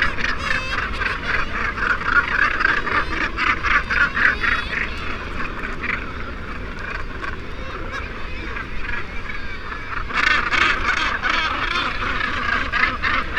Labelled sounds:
Northern Gannet (Morus bassanus)